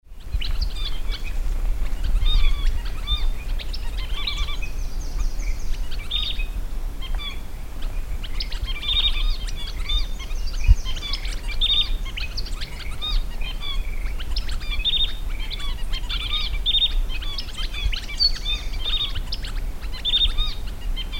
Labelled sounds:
Chestnut-breasted Chlorophonia (Chlorophonia pyrrhophrys)
- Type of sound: song?
- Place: Montezuma Peak Road, Pueblo Rico, Risaralda, W Andes - Tatama National Park, Colombia
- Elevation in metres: 1950
- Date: 2010-02-04 7:40
- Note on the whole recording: Flock of 4 (sexes?)